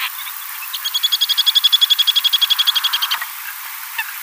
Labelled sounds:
Little Grebe (Tachybaptus ruficollis)
- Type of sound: call
- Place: Viellenave-d'Arthez, Pyrénées-Atlantiques, Aquitaine, France
- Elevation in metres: 150
- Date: 2012-08-18 20:00
- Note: Recording realized in border of a lake, in the twilight